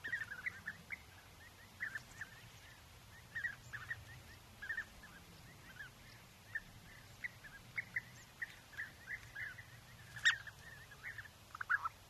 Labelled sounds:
European Bee-eater (Merops apiaster)